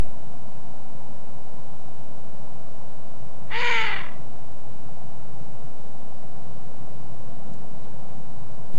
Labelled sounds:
Eurasian Wigeon (Mareca penelope)
- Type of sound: nocturnal flight call
- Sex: female
- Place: Ballyvoge, Cork, County Cork, Ireland
- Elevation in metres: 50
- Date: 2021-10-12 03:00